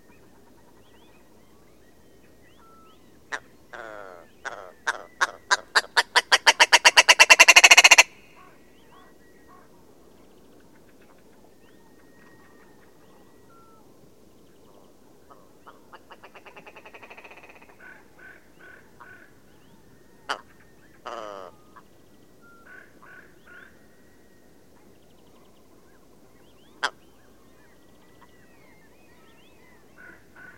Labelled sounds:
Willow Ptarmigan (Lagopus lagopus)